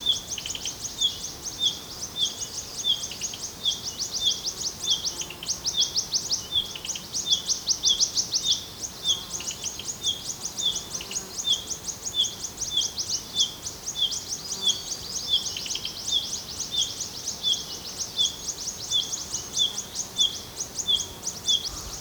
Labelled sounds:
Green-backed Flycatcher (Ficedula elisae)
- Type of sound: call
- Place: Qinyuan, Shanxi, China
- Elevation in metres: 30
- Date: 2022-06-10 10:00